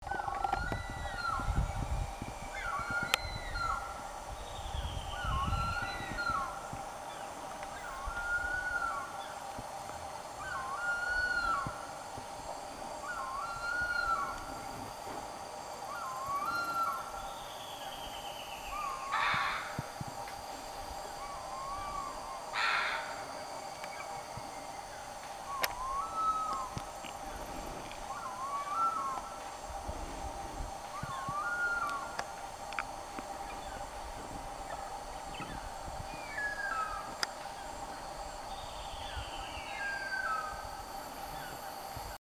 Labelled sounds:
Harpy Eagle (Harpia harpyja)
- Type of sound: song
- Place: Carepa, Antioquia, Colombia
- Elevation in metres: 500
- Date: 2017-04-01 13:30
- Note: Individuo adulto en dosel en borde de bosque secundario, se encontró otro individuo en las cercanías que volo cerca del que vocaliza al parecer es una pareja reproductiva que se observó por primera vez en 2015